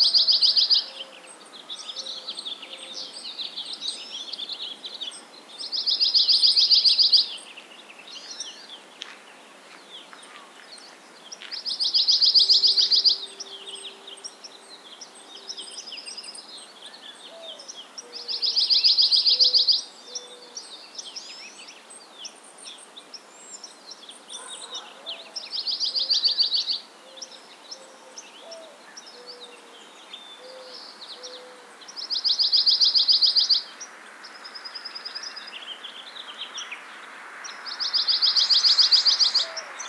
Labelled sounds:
Dark-eyed Junco (Junco hyemalis)
- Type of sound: song